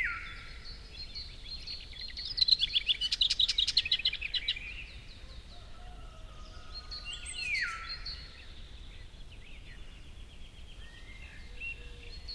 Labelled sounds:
Lesser Whitethroat (Curruca curruca)
- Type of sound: song